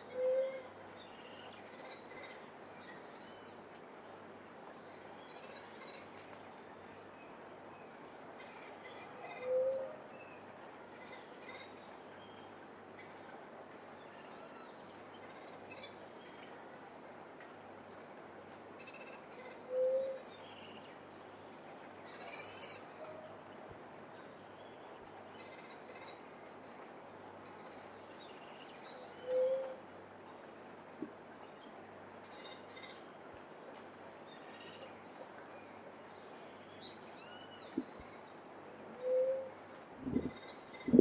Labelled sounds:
White-tipped Dove (Leptotila verreauxi)
- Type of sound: song